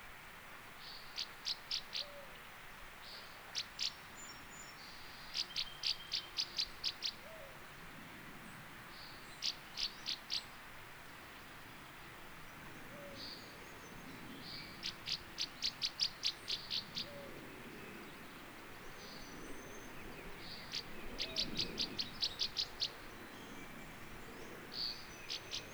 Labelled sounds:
Northern Rough-winged Swallow (Stelgidopteryx serripennis)
- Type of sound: call
- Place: Upper Moreland Township (near Bryn Athyn), Montgomery County, Pennsylvania, United States
- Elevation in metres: 80
- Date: 2015-04-19 08:09